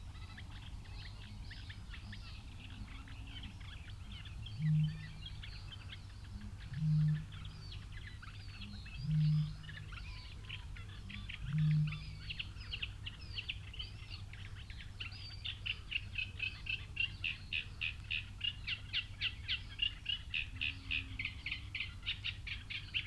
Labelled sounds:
Eurasian Bittern (Botaurus stellaris)
- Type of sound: song
- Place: Mendip District (near Westhay), Somerset, England, United Kingdom
- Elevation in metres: 0
- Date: 2019-04-29 05:45